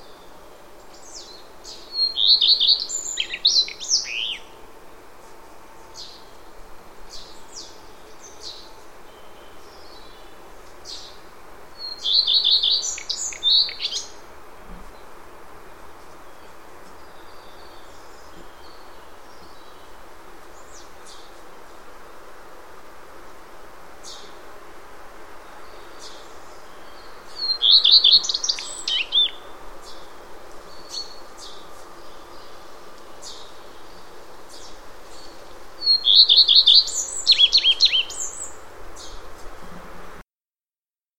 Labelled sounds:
Common Redstart (Phoenicurus phoenicurus)